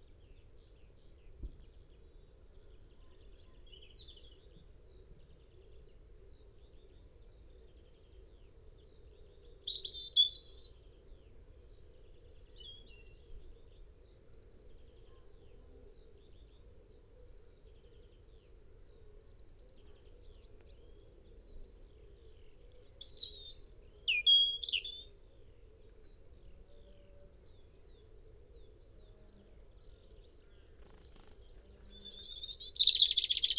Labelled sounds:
European Robin (Erithacus rubecula)
- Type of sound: song